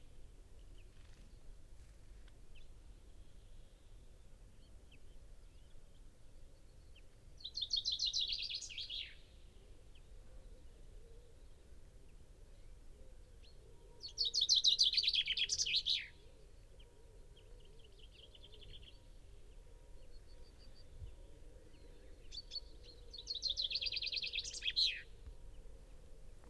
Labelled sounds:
Common Chaffinch (Fringilla coelebs)